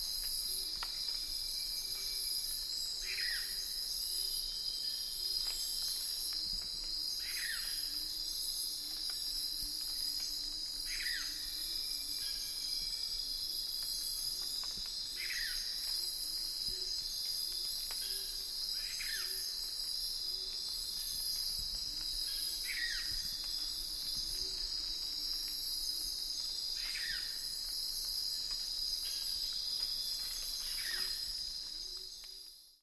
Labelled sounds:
Wallace's Owlet-nightjar (Aegotheles wallacii)
- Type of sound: call